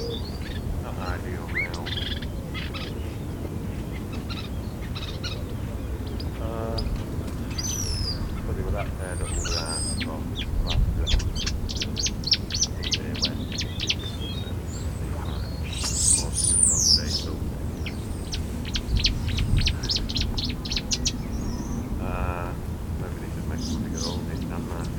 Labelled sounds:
Marsh Warbler (Acrocephalus palustris)
- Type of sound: song